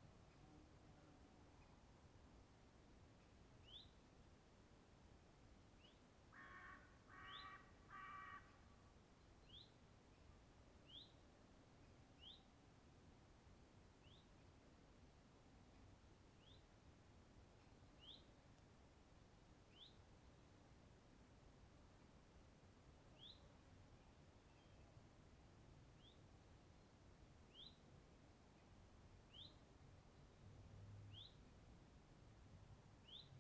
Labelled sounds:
Common Chiffchaff (Phylloscopus collybita)